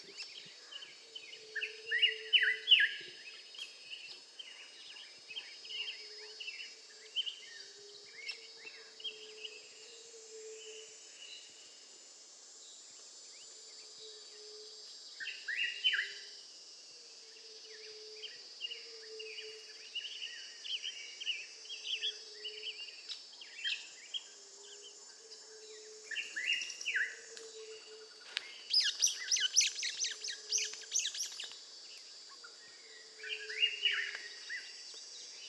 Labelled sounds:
Sulphur-bellied Flycatcher (Myiodynastes luteiventris)
- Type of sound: call